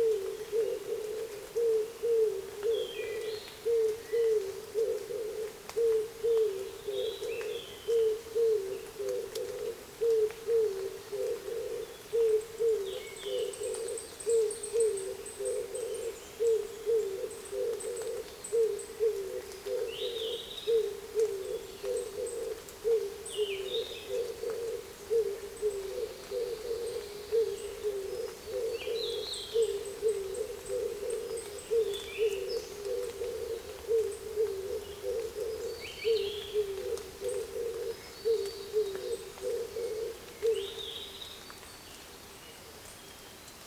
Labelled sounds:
Oriental Turtle Dove (Streptopelia orientalis)
- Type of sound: song